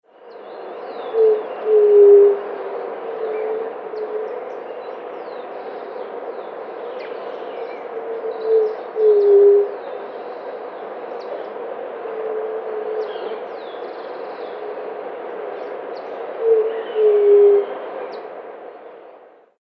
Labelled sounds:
White-tipped Dove (Leptotila verreauxi)
- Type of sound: song
- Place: Saladillo-Cazon, Buenos Aires, Argentina
- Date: 2004-11-28